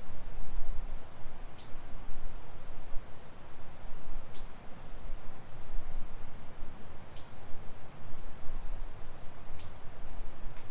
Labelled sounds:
Northern Waterthrush (Parkesia noveboracensis)
- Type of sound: call